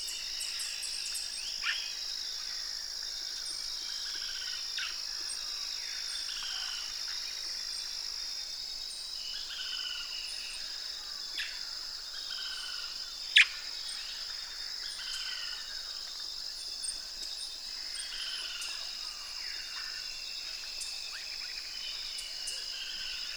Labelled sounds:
Black-billed Seed Finch (Sporophila atrirostris)
- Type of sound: call